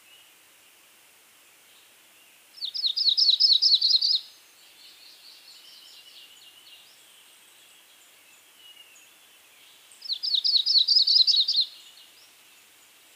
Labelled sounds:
Audubon's Warbler (Setophaga auduboni)
- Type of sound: song